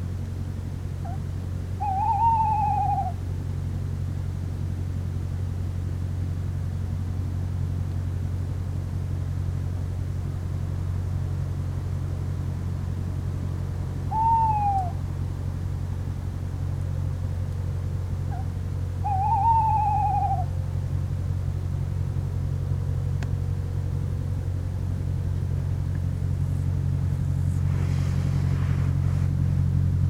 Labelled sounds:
Tawny Owl (Strix aluco)
- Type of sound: song